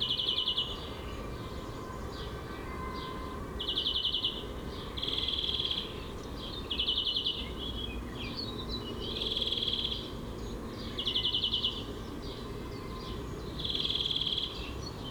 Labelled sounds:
European Greenfinch (Chloris chloris)
- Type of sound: song